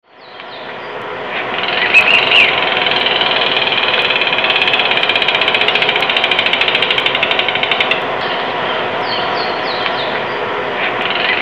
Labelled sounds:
Squirrel Cuckoo (Piaya cayana)
- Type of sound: call
- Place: Estancia Mimosa, Bonito, Mato Grosso do Sul, Brazil
- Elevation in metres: 310
- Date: 2002-05-06 10:00